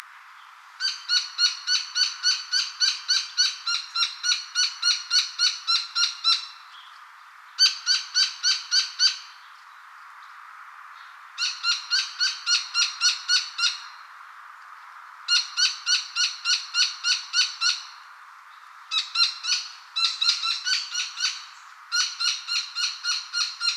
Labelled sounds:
Gila Woodpecker (Melanerpes uropygialis)
- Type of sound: call
- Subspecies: uropygialis
- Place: Wickenburg, Maricopa County, Arizona, United States
- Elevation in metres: 600
- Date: 2019-09-21 09:21